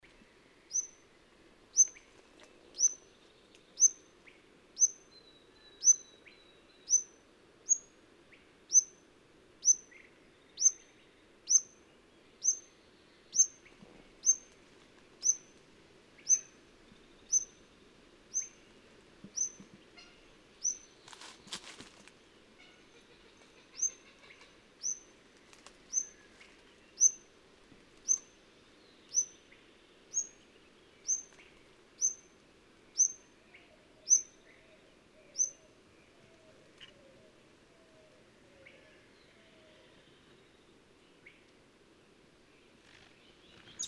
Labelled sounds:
Blue-throated Mountaingem (Lampornis clemenciae)
- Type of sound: call, song
- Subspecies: bessophilus
- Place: Portal, Arizona, United States
- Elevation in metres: 1400
- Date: 2016-05-08 05:16
- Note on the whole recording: seep song by dominant male, interactions among males coming to his manzanita thicket, interacting with each other and/or the singing bird; radio static song by dominant male after 2:21